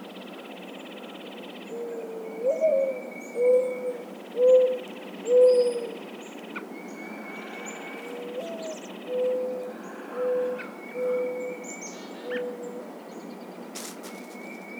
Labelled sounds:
Mourning Dove (Zenaida macroura)
- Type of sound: song
- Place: Elkins Park, PA, United States
- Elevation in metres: 60
- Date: 2011-03-27 07:20